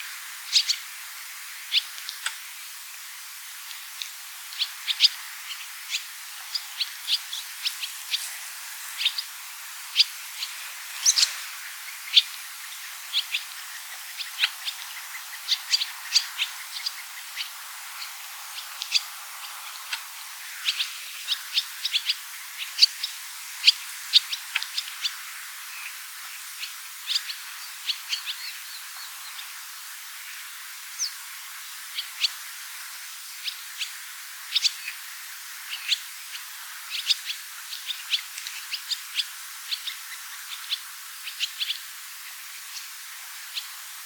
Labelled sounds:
Barn Swallow (Hirundo rustica)
- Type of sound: flight call